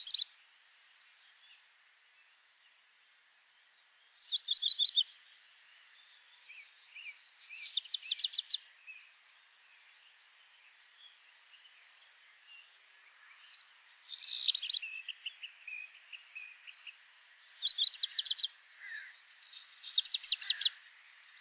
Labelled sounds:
Black Redstart (Phoenicurus ochruros)
- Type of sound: song